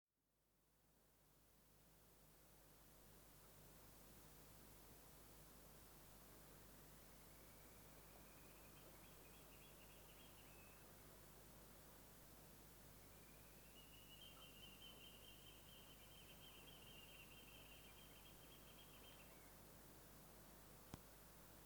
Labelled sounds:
Eurasian Oystercatcher (Haematopus ostralegus)
- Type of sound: call, nocturnal flight call
- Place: Rùm, Highland Council, Scotland, United Kingdom
- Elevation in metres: 10
- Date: 2021-05-16 02:32